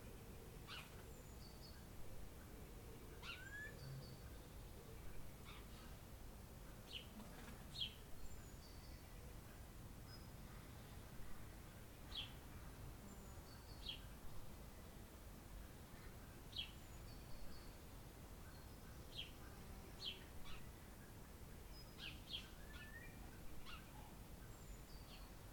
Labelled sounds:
Eurasian Curlew (Numenius arquata)
- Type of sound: flight call